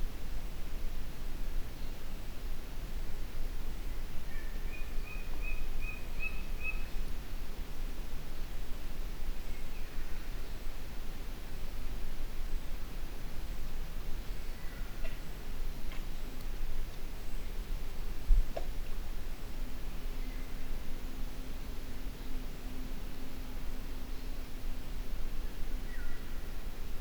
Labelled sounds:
White-tailed Eagle (Haliaeetus albicilla)
- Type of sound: call